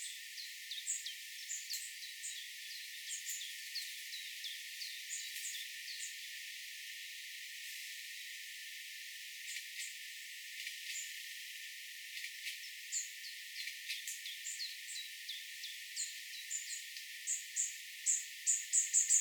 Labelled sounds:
Hawfinch (Coccothraustes coccothraustes)
- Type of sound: call